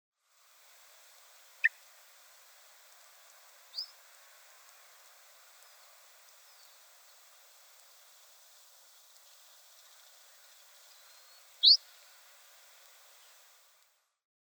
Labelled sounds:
Western Meadowlark (Sturnella neglecta)
- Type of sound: call
- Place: Tijuana Slough NWR, trail from south end of 5th street, Imperial Beach, California, United States
- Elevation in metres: 0
- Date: 2012-12-11 07:36